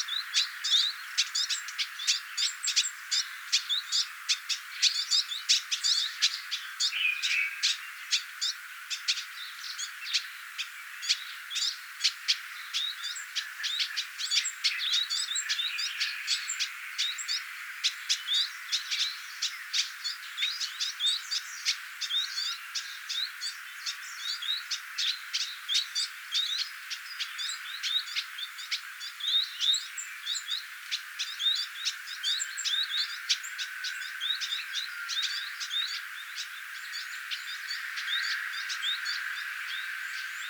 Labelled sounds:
Red-billed Firefinch (Lagonosticta senegala)